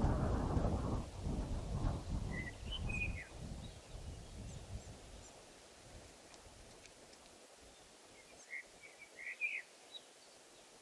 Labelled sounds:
Semicollared Flycatcher (Ficedula semitorquata)